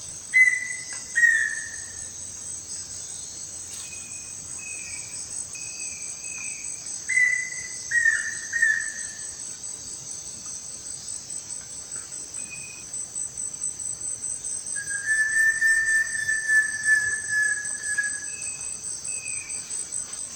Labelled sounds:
Black-faced Antthrush (Formicarius analis)
- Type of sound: song